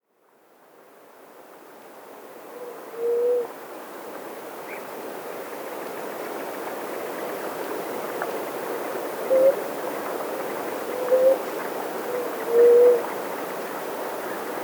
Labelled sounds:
White-tipped Dove (Leptotila verreauxi)
- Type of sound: song
- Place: Sendero de El Valle, Colombia
- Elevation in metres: 20
- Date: 2022-07-21 10:19